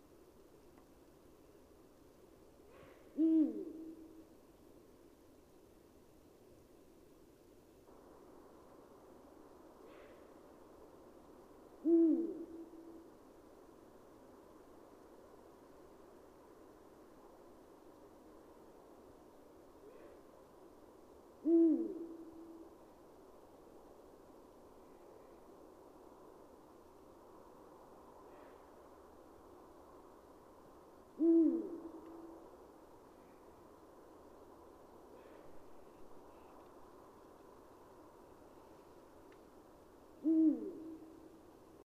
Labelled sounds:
Eurasian Eagle-Owl (Bubo bubo)
- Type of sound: song